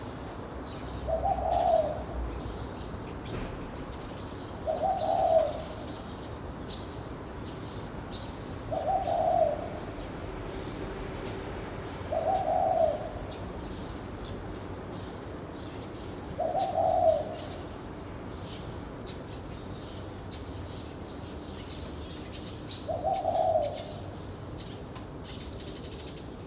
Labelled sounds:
Spotted Dove (Spilopelia chinensis)
- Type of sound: song